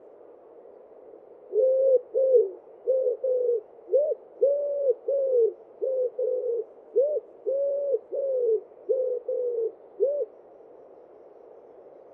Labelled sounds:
Common Wood Pigeon (Columba palumbus)
- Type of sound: song
- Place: Saint-Vigor-d'Ymonville, Seine-Maritime, Normandie, France
- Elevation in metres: 10
- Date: 2020-06-03 19:03
- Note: Tascam DR05 - Dodotronic AOM5024L parabole. AUBandPass 516 Hz ± 500c